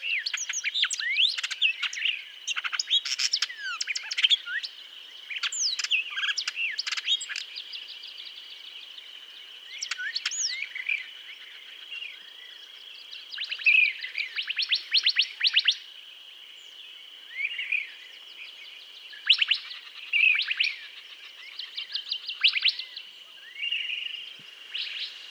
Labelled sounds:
Hooded Oriole (Icterus cucullatus)
- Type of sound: dawn song